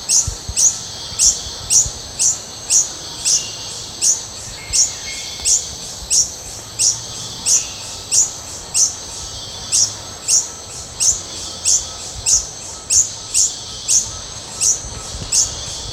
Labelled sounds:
Long-billed Hermit (Phaethornis longirostris)
- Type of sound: song